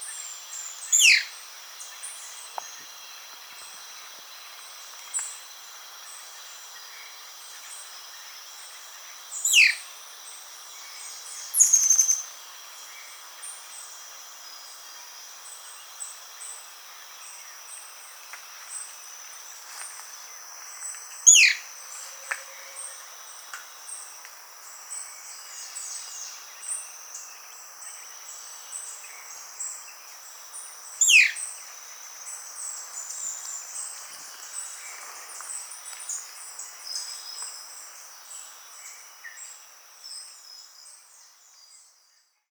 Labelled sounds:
Golden-collared Manakin (Manacus vitellinus)
- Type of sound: call